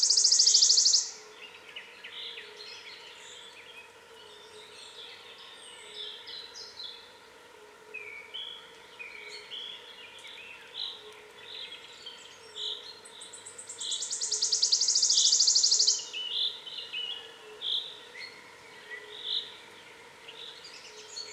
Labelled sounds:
Wood Warbler (Phylloscopus sibilatrix)
- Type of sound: song